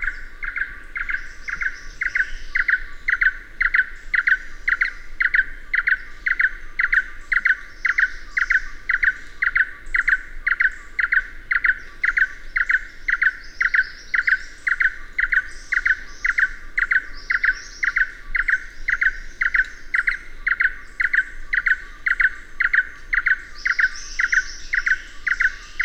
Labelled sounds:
Blue-eared Barbet (Psilopogon duvaucelii)
- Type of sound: song